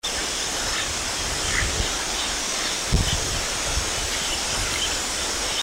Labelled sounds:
Meller's Duck (Anas melleri)
- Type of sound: call
- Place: Mantadia National Park, Moramanga, Toamasina, Madagascar
- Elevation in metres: 950
- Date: 2013-12-17 11:30